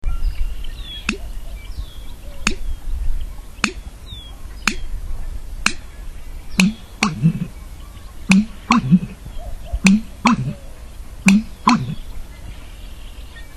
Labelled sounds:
American Bittern (Botaurus lentiginosus)
- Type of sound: song
- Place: Bosque del Apache NWR, United States
- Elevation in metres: 1400
- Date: 2016-04-30 18:30